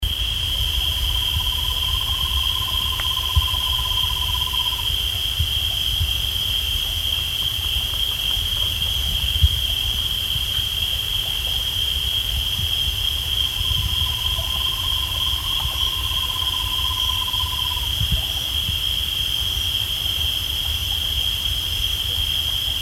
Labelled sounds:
Buff-fronted Owl (Aegolius harrisii)
- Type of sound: song
- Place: Salta: Pacha K'Anchay, entrance road to PN El Rey, Argentina
- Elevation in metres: 830
- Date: 2019-01-26 21:00
- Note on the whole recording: Last 94 s after pb at 06:34 hrs next morning